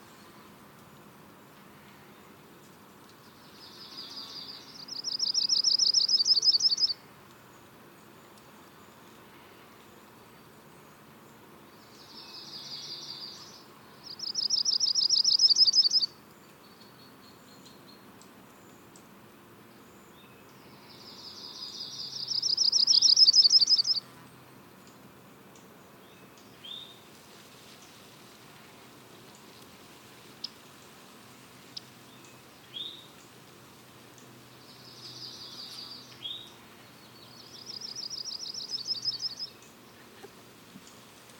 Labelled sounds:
Myrtle Warbler (Setophaga coronata)
- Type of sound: song
- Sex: male
- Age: adult
- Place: Temple, Hillsborough County, New Hampshire, United States
- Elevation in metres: 600
- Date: 2021-07-05 10:00